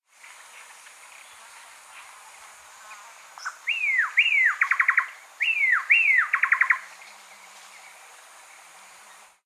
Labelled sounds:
Coraya Wren (Pheugopedius coraya)
- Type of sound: song
- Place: Quebrada Upaquihua, San Martín, Peru
- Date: 2008-01-02 12:10
- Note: ID certainty 100%. (Archiv. tape 525 side A track 89 seq. C)